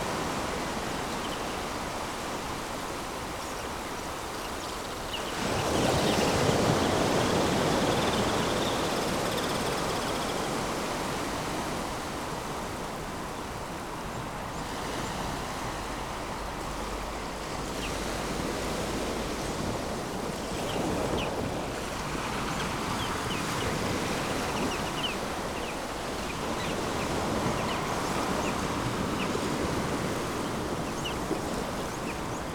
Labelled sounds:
Ruddy Turnstone (Arenaria interpres)
- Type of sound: call